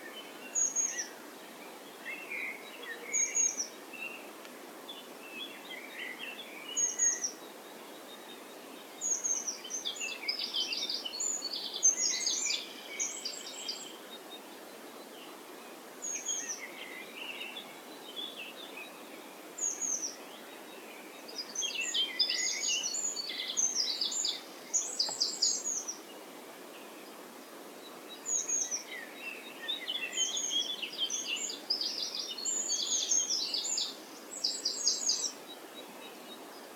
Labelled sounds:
Eurasian Blue Tit (Cyanistes caeruleus)